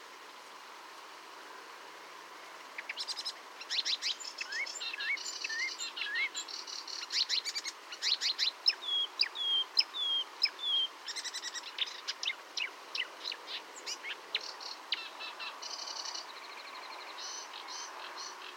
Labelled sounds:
Marsh Warbler (Acrocephalus palustris)